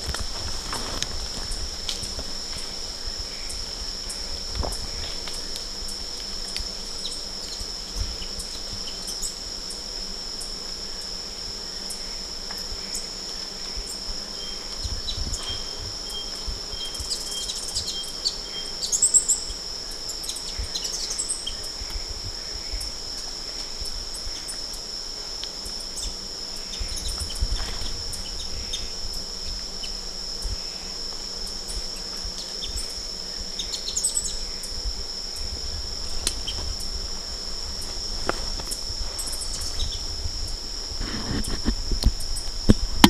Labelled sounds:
Opal-rumped Tanager (Tangara velia)
- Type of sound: call